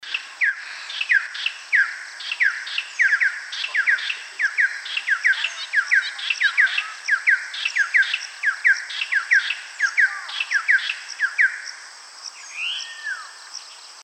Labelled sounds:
Pied Cuckooshrike (Coracina bicolor)
- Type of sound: call
- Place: Toraut, Sulawesi, Indonesia
- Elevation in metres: 240
- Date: 2014-08-19 10:27
- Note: One of three birds flying around. Same group as on XC194158, XC194160. Most of these calls were made from a perch (but perhaps some also in flight)